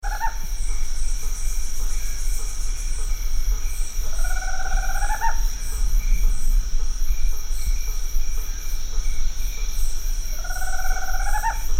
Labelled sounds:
Tropical Screech Owl (Megascops choliba)
- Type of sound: song
- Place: Reserva Ecológica dos Petroleiros, Tinguá, Nova Iguaçu, RJ, Brazil
- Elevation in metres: 130
- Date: 2019-10-19 23:30